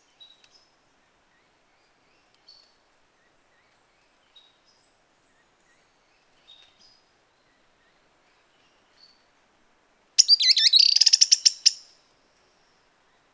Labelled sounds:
Grey-throated Leaftosser (Sclerurus albigularis)
- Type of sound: call